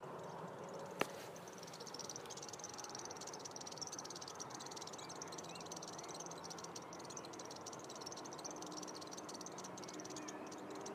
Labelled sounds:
Common Grasshopper Warbler (Locustella naevia)
- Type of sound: song
- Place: Almere, Almere, Flevoland, Netherlands
- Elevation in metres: -10
- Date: 2016-07-19 06:00
- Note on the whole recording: Recording has not been modified. Habitat: grassland with flowers. Bird was singing in the vegetation. On the last visit (9 July)before 19 July, I heard the well-known high-pitched mechanical song on this spot. On the first visit (24 July) after 19 July, I again heard the mechanical song